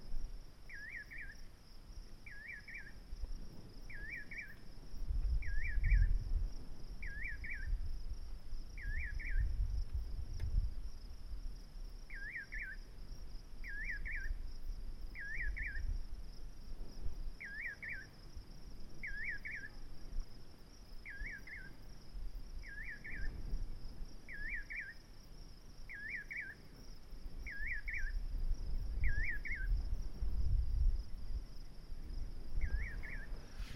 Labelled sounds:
Donaldson Smith's Nightjar (Caprimulgus donaldsoni)
- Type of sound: song